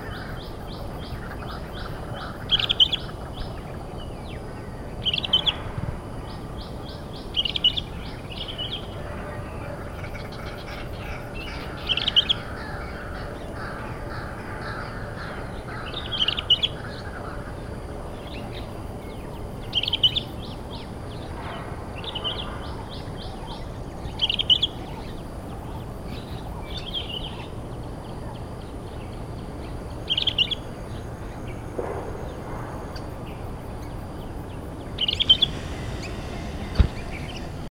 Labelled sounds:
Sooty-headed Bulbul (Pycnonotus aurigaster)